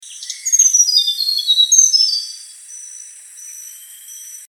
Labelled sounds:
Fulvous-chested Jungle Flycatcher (Cyornis olivaceus)
- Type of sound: song
- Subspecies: olivaceus
- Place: Khao Nor Chuchi, trail B, Thailand
- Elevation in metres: 60
- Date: 2012-03-19